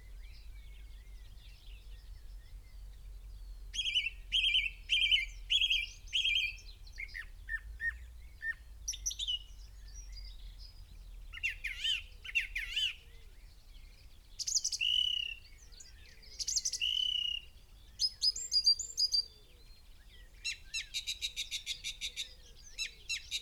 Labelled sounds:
Song Thrush (Turdus philomelos)
- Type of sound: song